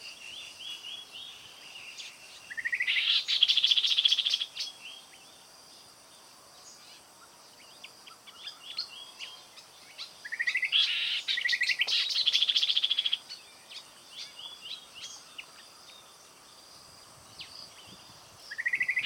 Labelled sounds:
Chestnut-capped Babbler (Timalia pileata)
- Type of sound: call